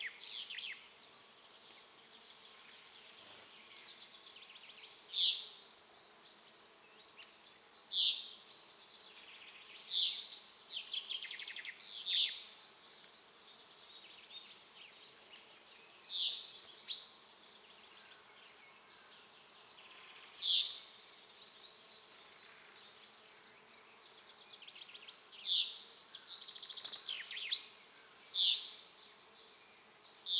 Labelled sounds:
Common Chaffinch (Fringilla coelebs)
- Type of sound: call